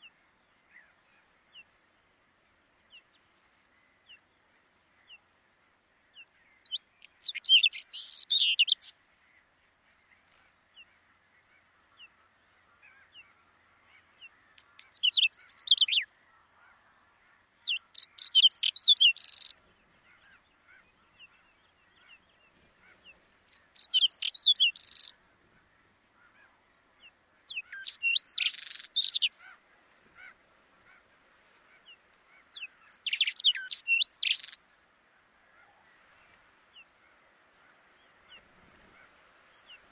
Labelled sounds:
Whinchat (Saxicola rubetra)